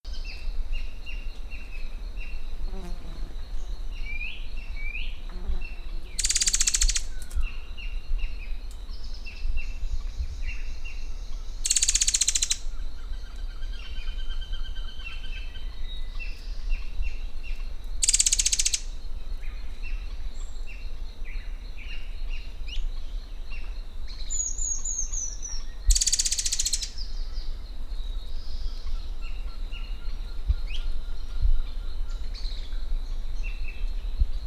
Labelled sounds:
Ferruginous Antbird (Drymophila ferruginea)
- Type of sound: call
- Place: Macarani, Bahia, Brazil
- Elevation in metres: 320
- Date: 2016-09-21 09:00